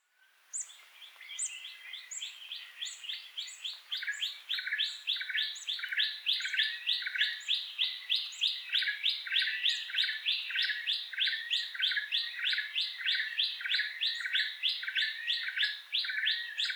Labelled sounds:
Little Spiderhunter (Arachnothera longirostra)
- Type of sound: song
- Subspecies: sordida
- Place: Pha Ngern valley and viewpoint, Vang Vieng, Vientiane Province, Laos
- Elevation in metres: 500
- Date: 2021-01-07 08:00
- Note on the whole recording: Not seen singing but several vocal birds were present in the valley